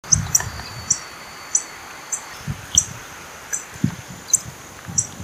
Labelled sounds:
Pampa Finch (Embernagra platensis)
- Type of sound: song
- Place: São Francisco de Paula, Rio Grande do Sul, Brazil
- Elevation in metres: 900
- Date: 2018-03-06 10:39